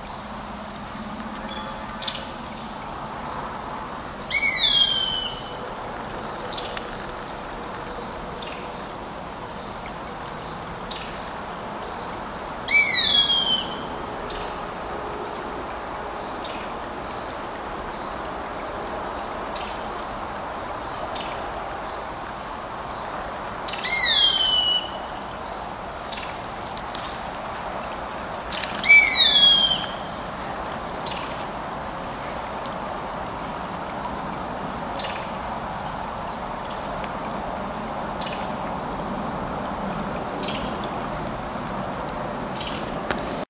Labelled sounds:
Grey Hawk (Buteo plagiatus)
- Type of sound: call